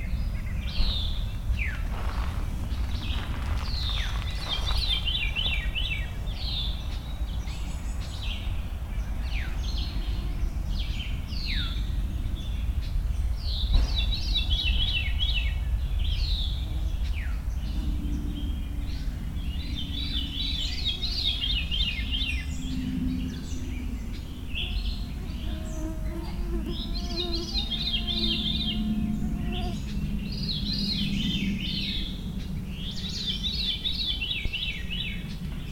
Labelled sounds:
Veery (Catharus fuscescens)
- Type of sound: song